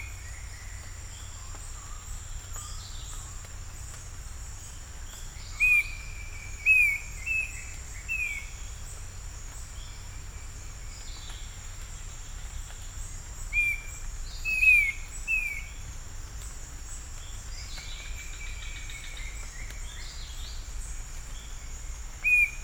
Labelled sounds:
Chestnut-backed Antbird (Poliocrania exsul)